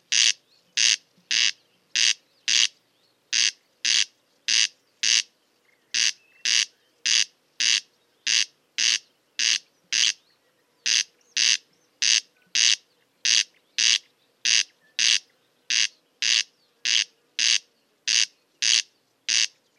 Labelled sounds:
Corn Crake (Crex crex)
- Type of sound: song